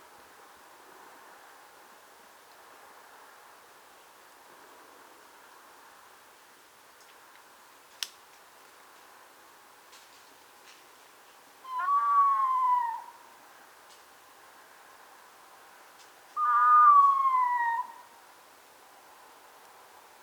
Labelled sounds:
Eastern Screech Owl (Megascops asio)
- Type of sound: call